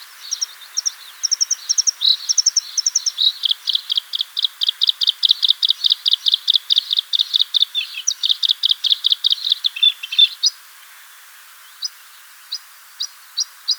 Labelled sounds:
Bluethroat (Luscinia svecica)